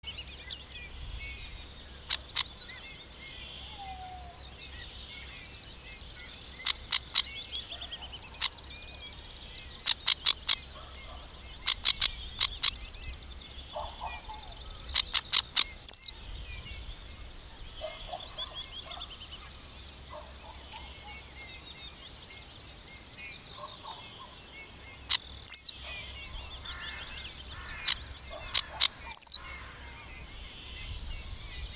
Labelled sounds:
Sedge Warbler (Acrocephalus schoenobaenus)
- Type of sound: call, song
- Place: Zapolyarnyy rayon, Nenetskiy, Russian Federation
- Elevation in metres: 0
- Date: 2017-06-22 22:30